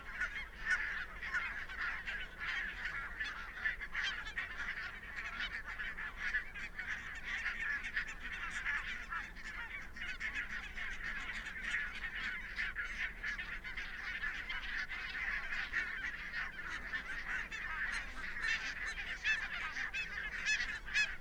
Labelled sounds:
Barnacle Goose (Branta leucopsis)